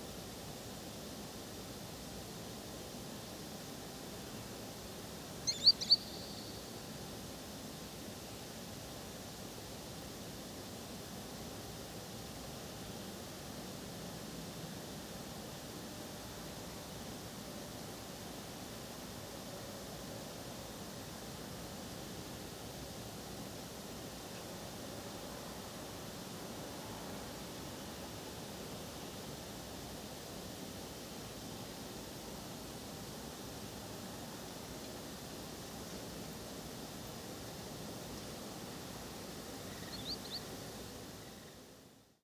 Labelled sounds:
Green Sandpiper (Tringa ochropus)
- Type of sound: nocturnal flight call